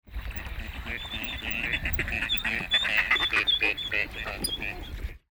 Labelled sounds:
Gadwall (Mareca strepera)
- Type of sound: call, flight call, song
- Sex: female, male
- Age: adult
- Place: Gmina Urszulin, Powiat włodawski, lubelskie, Poland
- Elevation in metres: 170
- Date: 2020-05-01 10:30